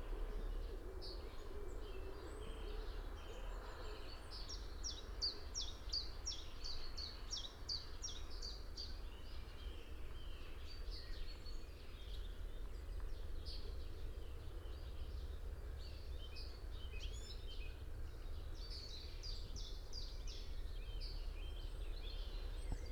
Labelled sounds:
Common Chiffchaff (Phylloscopus collybita)
- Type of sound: song